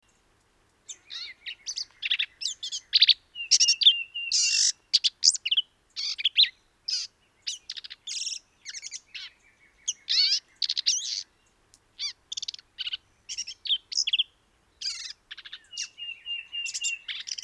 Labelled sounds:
Black-capped Vireo (Vireo atricapilla)
- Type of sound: song
- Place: Kerr Wildlife Management Area, Kerr County, Texas, United States
- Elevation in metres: 650
- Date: 2013-04-16 07:30